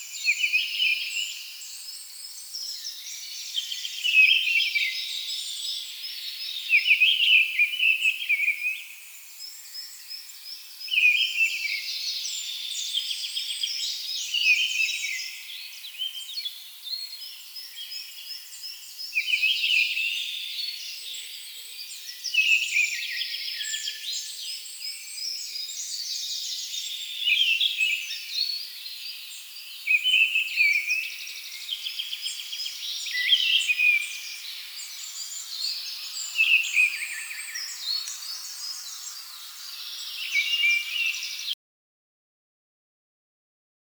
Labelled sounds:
Mistle Thrush (Turdus viscivorus)
- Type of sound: song